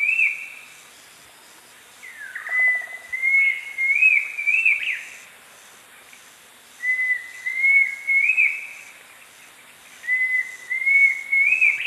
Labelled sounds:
Cinnamon Attila (Attila cinnamomeus)